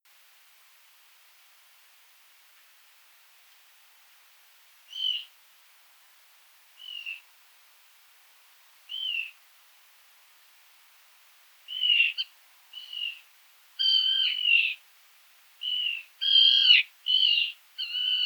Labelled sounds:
Common Tern (Sterna hirundo)
- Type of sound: flight call
- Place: Ida Gerhard, Netherlands
- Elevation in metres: 10
- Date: 2022-08-10 06:11